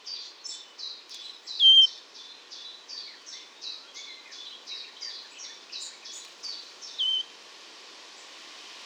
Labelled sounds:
Wood Warbler (Phylloscopus sibilatrix)
- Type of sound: flight call
- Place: Tähtvere Parish, Tartu maakond, Estonia
- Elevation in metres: 30
- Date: 2020-07-04 21:00